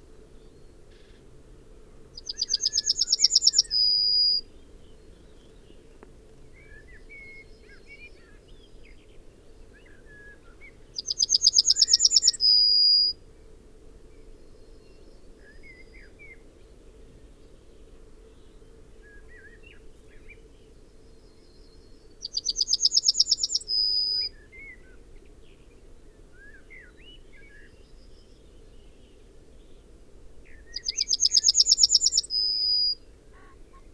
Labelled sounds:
Yellowhammer (Emberiza citrinella)
- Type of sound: song